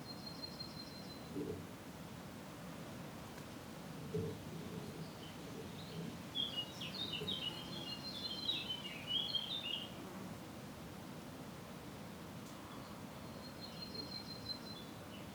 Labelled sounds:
Yellowhammer (Emberiza citrinella)